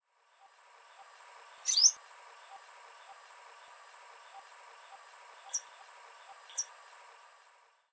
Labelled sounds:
Olive-backed Sunbird (Cinnyris jugularis)
- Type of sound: call
- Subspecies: flammaxillaris
- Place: Batu Kawan Wetland, Penang, Malaysia
- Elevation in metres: 0
- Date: 2023-02-12 09:00